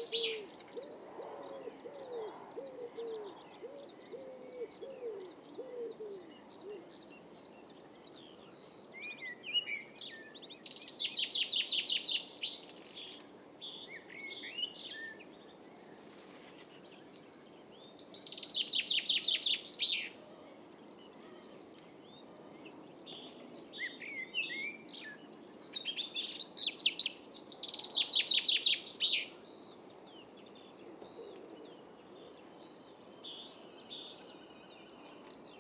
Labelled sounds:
Common Chaffinch (Fringilla coelebs)
- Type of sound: song